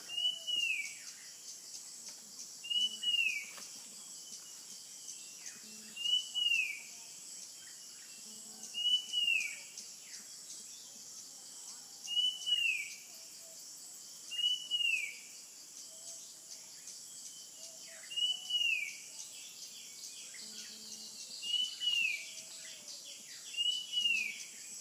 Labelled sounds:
Puff-throated Babbler (Pellorneum ruficeps)
- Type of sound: call
- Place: Kaptai National Park, Rangamati Hill District, Chittagong Division, Bangladesh
- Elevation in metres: 80
- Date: 2014-08-15 16:30